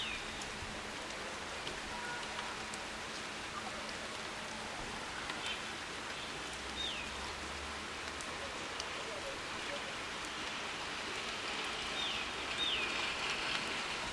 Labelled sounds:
White-collared Blackbird (Turdus albocinctus)
- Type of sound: song